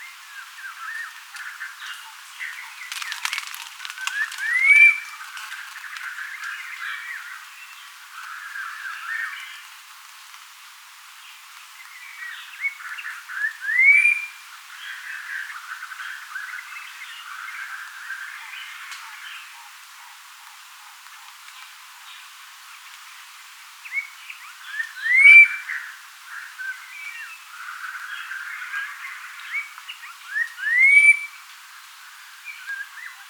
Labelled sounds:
Tanzanian Illadopsis (Illadopsis distans)
- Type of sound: song